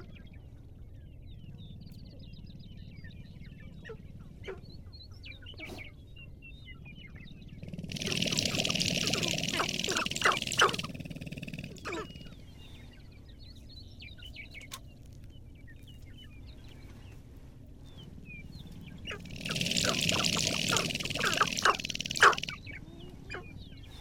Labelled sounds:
Sharp-tailed Grouse (Tympanuchus phasianellus)
- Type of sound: lekking